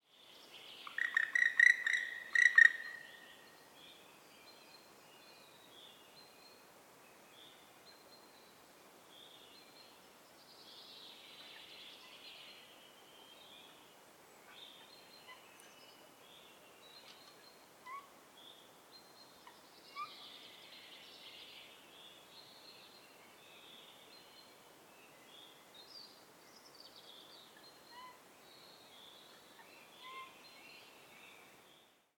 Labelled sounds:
Black Woodpecker (Dryocopus martius)
- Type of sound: call, flight call
- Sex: female
- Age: adult
- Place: Stolowe Mts. NP, Kudowa-Zdrój, kłodzki, Województwo dolnośląskie, Poland
- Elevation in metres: 750
- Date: 2022-05-07 20:15
- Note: female just before exchange with a male in the nest-hole